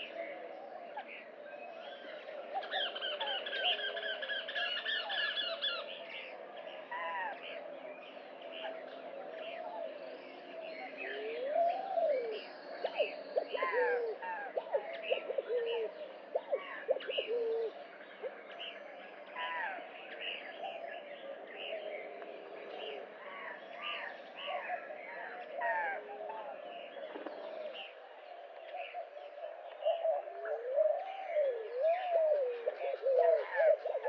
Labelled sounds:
Red-billed Pigeon (Patagioenas flavirostris)